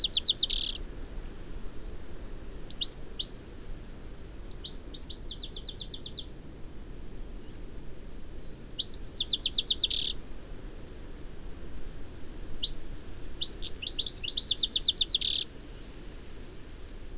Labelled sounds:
European Goldfinch (Carduelis carduelis)
- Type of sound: flight call, song
- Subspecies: carduelis
- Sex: male
- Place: Ryedale District (near Helperthorpe), North Yorkshire, England, United Kingdom
- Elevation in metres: 80
- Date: 2011-07-24 06:39
- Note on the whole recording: Goldfinch song ... not filtered ... parabolic ... windy